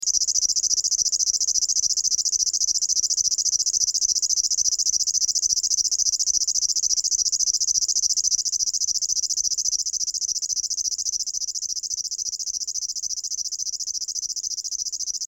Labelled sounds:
River Warbler (Locustella fluviatilis)
- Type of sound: song
- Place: Tønsberg, Vestfold, Norway
- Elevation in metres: 10
- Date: 2007-06-02 01:30